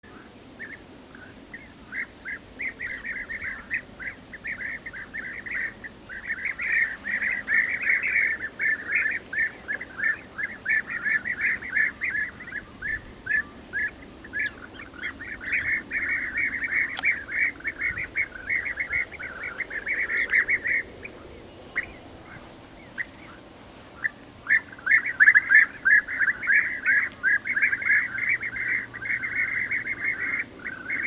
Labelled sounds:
European Bee-eater (Merops apiaster)
- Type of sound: flight call
- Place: Shieli District, Kyzylorda Province, Kazakhstan
- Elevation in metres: 140
- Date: 2014-05-02 07:00